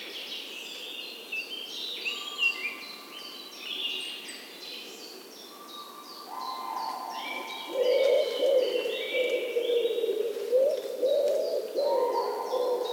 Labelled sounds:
Common Wood Pigeon (Columba palumbus)
- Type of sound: song